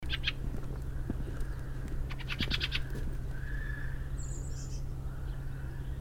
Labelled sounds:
Fieldfare (Turdus pilaris)
- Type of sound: call, flight call
- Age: adult
- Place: Ryedale District, (near West Lutton), North Yorkshire, England, United Kingdom
- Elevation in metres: 150
- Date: 2020-01-24 09:49
- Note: Fieldfare call ... parabolic ... not filtered ... background noise